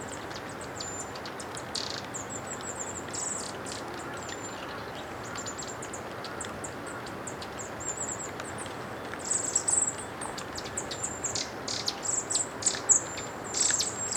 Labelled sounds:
Rufous-fronted Bushtit (Aegithalos iouschistos)
- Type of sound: call